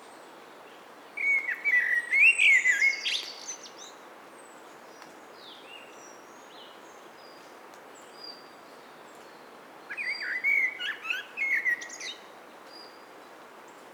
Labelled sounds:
Common Blackbird (Turdus merula)
- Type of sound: song